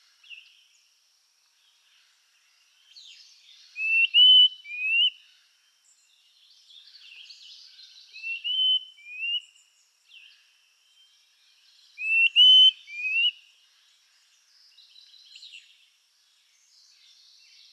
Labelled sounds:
Greater Pewee (Contopus pertinax)